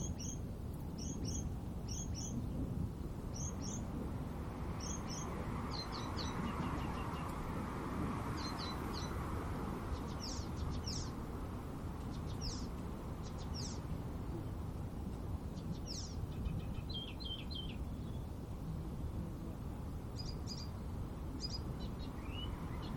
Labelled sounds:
Icterine Warbler (Hippolais icterina)
- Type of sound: song